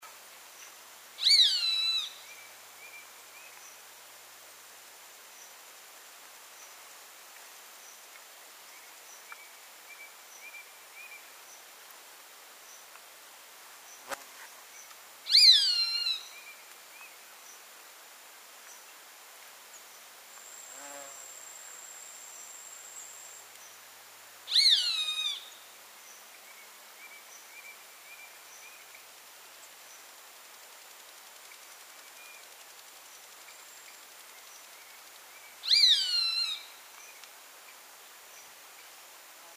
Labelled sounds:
Roadside Hawk (Rupornis magnirostris)
- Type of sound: call
- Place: Zuid-Para, Para, Suriname
- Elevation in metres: 20
- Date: 2017-11-11 10:43